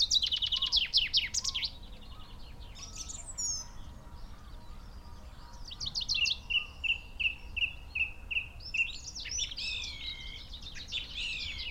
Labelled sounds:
Common Chaffinch (Fringilla coelebs)